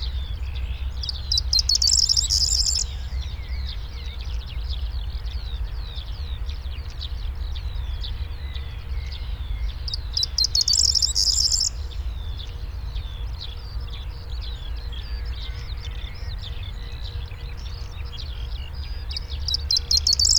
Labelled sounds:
Corn Bunting (Emberiza calandra)